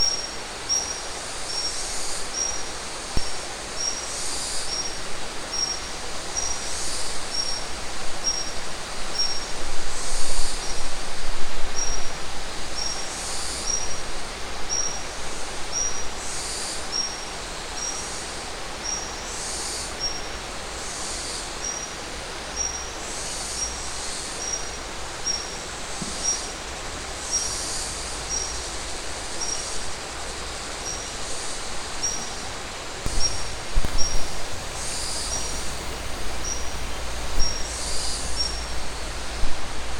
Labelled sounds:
Slaty-backed Forktail (Enicurus schistaceus)
- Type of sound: call
- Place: Jiuliushan NR, Jiangxi, China
- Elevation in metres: 400
- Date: 2017-05-03 10:00